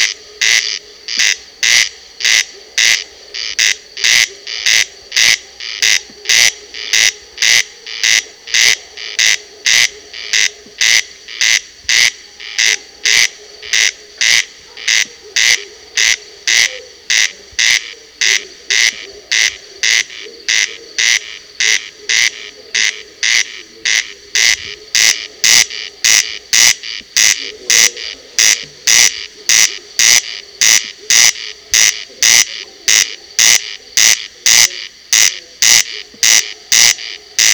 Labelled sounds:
Corn Crake (Crex crex)
- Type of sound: song